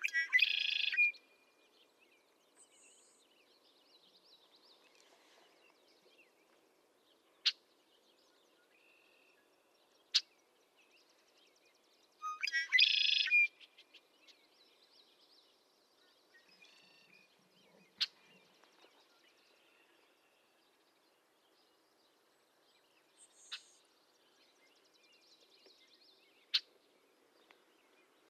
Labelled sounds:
Red-winged Blackbird (Agelaius phoeniceus)